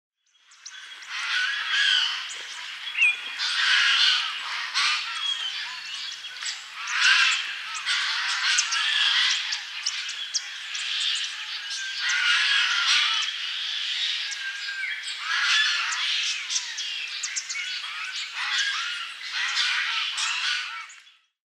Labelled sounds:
White-winged Chough (Corcorax melanorhamphos)
- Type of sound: alarm call
- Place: Glen Davis, New South Wales, Australia
- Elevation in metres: 280
- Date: 2013-07-12 08:00
- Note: group huddled together in a scrum and scolding as they were harassed by an Australian Magpie